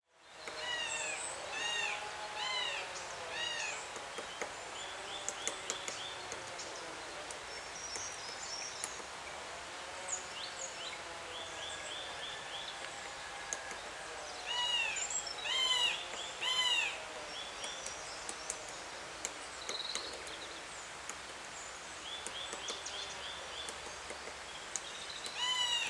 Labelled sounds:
Middle Spotted Woodpecker (Dendrocoptes medius)
- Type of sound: song
- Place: L'âne qui vole (near Cordes-sur-Ciel), Tarn, Occitanie, France
- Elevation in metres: 180
- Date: 2023-03-13 10:50